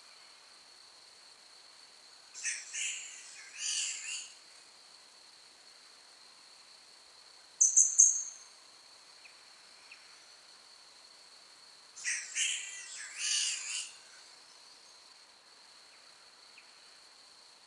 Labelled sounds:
Spotted Catbird (Ailuroedus maculosus)
- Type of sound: song